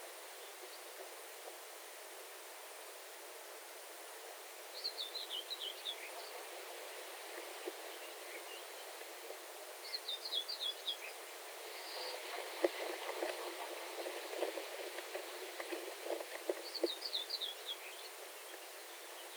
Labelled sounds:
Common Whitethroat (Curruca communis)